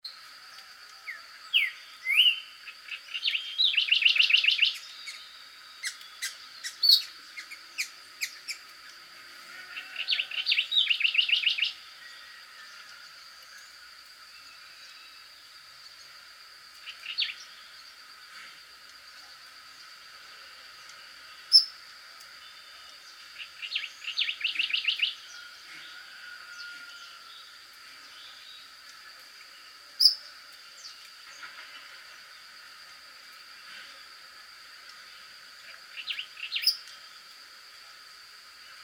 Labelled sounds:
Thick-billed Euphonia (Euphonia laniirostris)
- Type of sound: call
- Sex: male
- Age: adult
- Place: Fusagasugá, Cundinamarca, Barrio Manila, Colombia
- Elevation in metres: 1699
- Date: 2019-02-18 08:24
- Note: Decreased noise. Euphonia sings while eating fruit from the Solanaceae tree